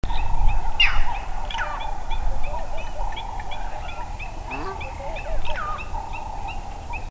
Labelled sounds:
Striated Heron (Butorides striata)
- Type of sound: call
- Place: Monte Christo, Joe's place, Namibia
- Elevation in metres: 1400
- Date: 2013-11-02 06:50
- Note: One in the foreground with a single call, another one more distant with two calls in reply